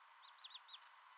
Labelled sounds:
Wood Sandpiper (Tringa glareola)
- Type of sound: nocturnal flight call
- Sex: male
- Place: Gap, Hautes-Alpes, Provence-Alpes-Côte d'Azur, France
- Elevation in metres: 750
- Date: 2020-04-23 03:30